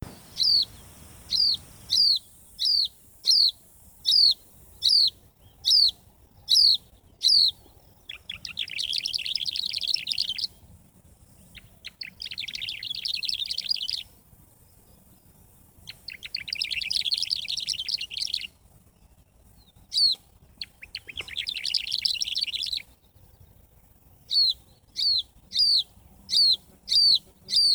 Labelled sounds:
Mediterranean Short-toed Lark (Alaudala rufescens)
- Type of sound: song
- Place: Zaragoza (near Cuarte de Huerva), Zaragoza, Aragon, Spain
- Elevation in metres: 340
- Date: 2014-04-09 07:00